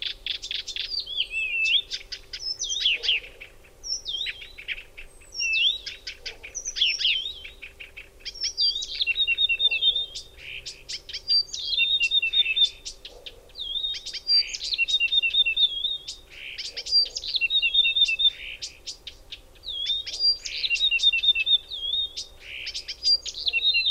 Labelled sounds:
Blyth's Reed Warbler (Acrocephalus dumetorum)